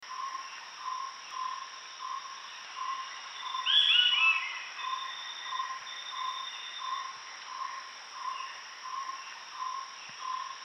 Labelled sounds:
Crimson-winged Woodpecker (Picus puniceus)
- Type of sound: song
- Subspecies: observandus
- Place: Base of Old road to Fraser's Hill. The Gap, Pahang, Malaysia
- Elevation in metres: 900
- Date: 2016-08-29 18:11